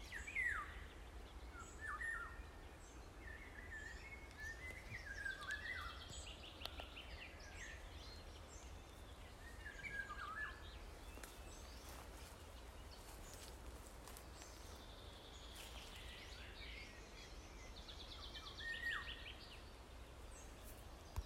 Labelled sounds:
Eurasian Golden Oriole (Oriolus oriolus)